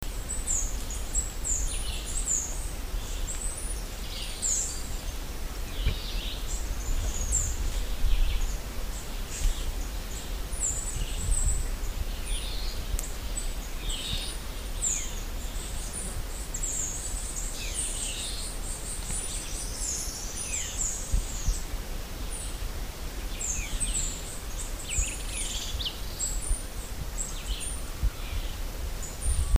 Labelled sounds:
Brassy-breasted Tanager (Tangara desmaresti)
- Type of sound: call
- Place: Angelina, Santa Catarina, Brazil
- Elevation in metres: 830
- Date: 2010-01-30 17:05